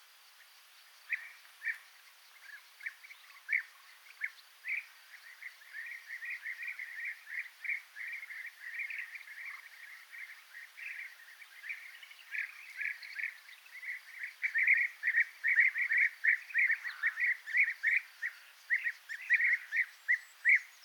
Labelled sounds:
European Bee-eater (Merops apiaster)
- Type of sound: flight call
- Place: Achaia, Western Greece, Peloponnisos Dytiki Ellada ke Ionio, Greece
- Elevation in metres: 0
- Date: 2017-08-06 09:01
- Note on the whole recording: Large group of about 250 individuals